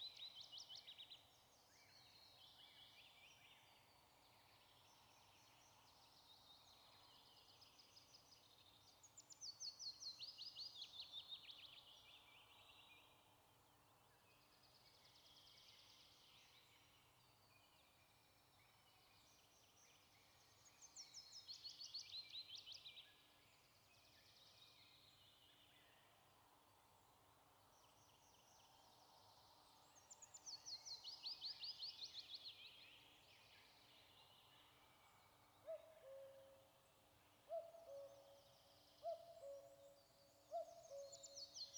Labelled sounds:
Common Cuckoo (Cuculus canorus)
- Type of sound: song